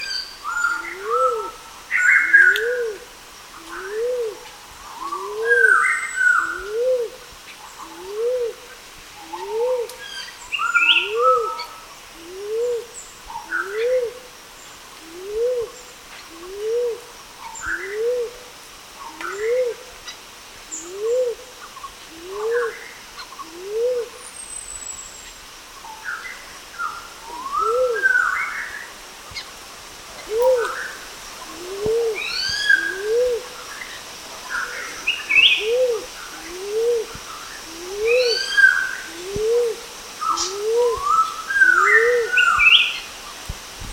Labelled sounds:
Barred Cuckoo-Dove (Macropygia unchall)
- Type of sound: song
- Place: Hin Tung, Mueang Nakhon Nayok District, Nakhon Nayok, Thailand
- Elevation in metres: 1100
- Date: 2022-07-06 08:00